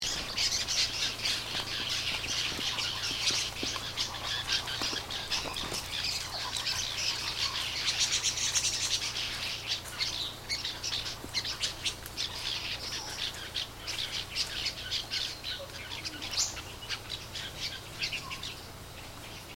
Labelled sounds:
Blue-winged Minla (Actinodura cyanouroptera)
- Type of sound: call
- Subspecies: sordidior
- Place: Selangor; Fraser's Hill, Malaysia
- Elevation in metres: 1270
- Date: 2009-09-25
- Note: Previously published on AVoCet as AV10511. Certainty: 100%. ID determined by: Seen calling. GPS: Google Earth. Habitat: Montane Hill Dipterocarp Forest